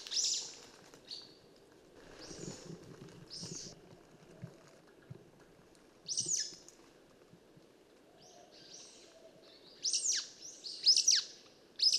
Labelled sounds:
Sulphur-bellied Flycatcher (Myiodynastes luteiventris)
- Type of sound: call